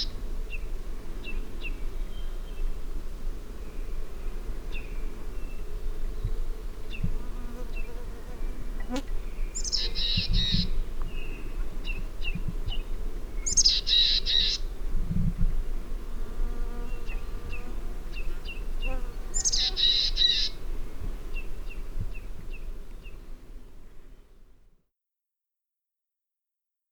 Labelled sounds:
Mountain Chickadee (Poecile gambeli)
- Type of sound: song